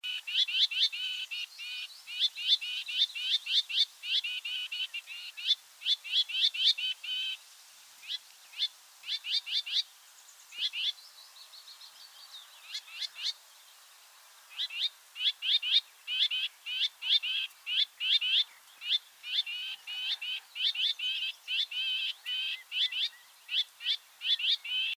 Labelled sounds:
Common Whitethroat (Curruca communis)
- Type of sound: call
- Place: Wahner Heide, Herfeld, Germany
- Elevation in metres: 100
- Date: 2020-05-01 11:49